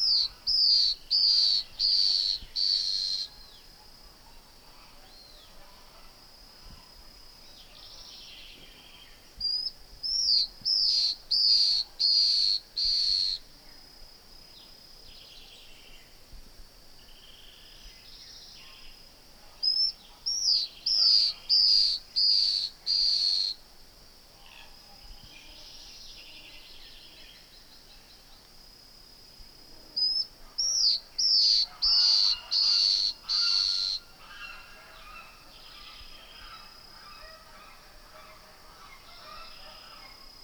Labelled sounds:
Scaled Antbird (Drymophila squamata)
- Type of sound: song